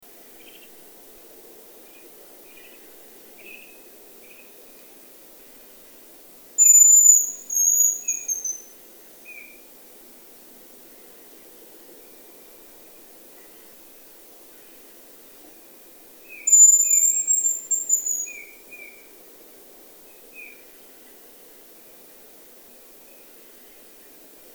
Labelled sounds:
Hazel Grouse (Tetrastes bonasia)
- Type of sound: call, song
- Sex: male
- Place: Furnes, Hosbjor, county of Hedmark, Norway
- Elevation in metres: 420
- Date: 2013-03-13 15:30